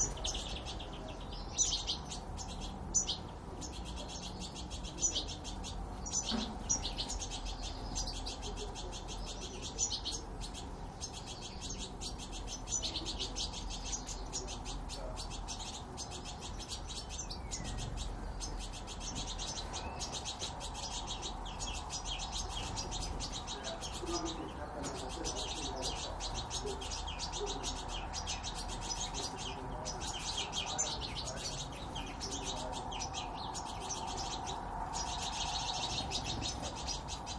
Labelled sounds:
European Goldfinch (Carduelis carduelis)